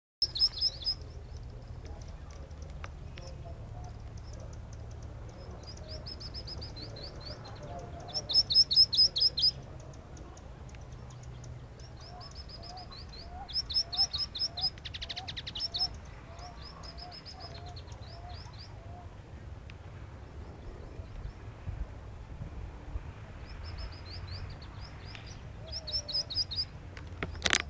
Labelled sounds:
Tropical Gnatcatcher (Polioptila plumbea)
- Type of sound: song
- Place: Gravado nas caatigas preservadas de Pão de Açúcar-Alagoas-Brasil, Brazil
- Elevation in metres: 200
- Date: 2012-03-11
- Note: gravado em uma caatinga preservada aos redores da minha Pão de Açúcar. Pão de Açúcar-Alagoas-Brasil